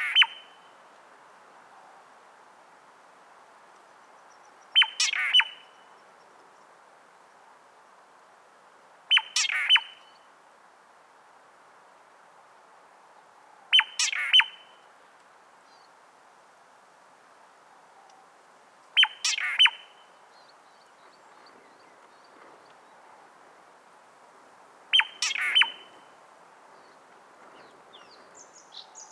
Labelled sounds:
Crimson-breasted Shrike (Laniarius atrococcineus)
- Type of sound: song